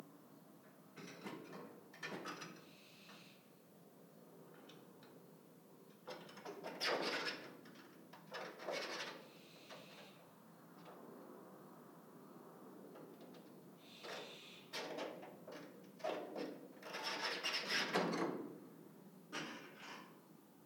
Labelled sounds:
Western Barn Owl (Tyto alba)
- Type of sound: begging call
- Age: nestling
- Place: Arrondissement de Saint-Jean-d'Angély (near Les Nouillers), Charente-Maritime, Nouvelle-Aquitaine, France
- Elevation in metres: 40
- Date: 2022-07-03 00:00
- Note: Piège à son dans un pigeonnier